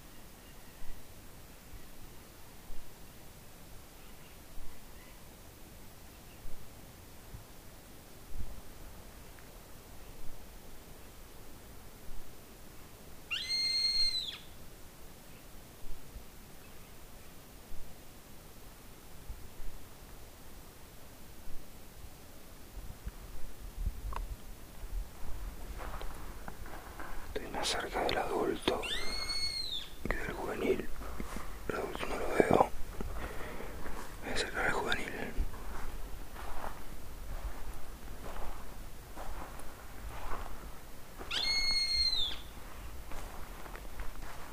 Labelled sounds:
White-throated Hawk (Buteo albigula)
- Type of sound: call